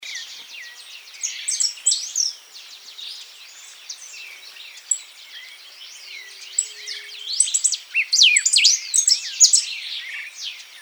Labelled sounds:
Saffron Finch (Sicalis flaveola)
- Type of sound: song
- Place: Chilon cattle tank, SW of Comarapa, Santa Cruz dept., Bolivia
- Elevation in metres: 1600
- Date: 2012-12-31 09:30
- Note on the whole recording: Natural songs from an unseen bird about 4-5m up in trees around cattle pond in deciduous woodland